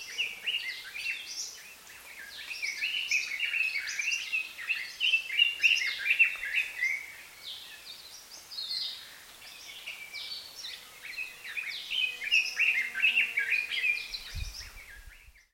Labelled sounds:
Hawaii Creeper (Loxops mana)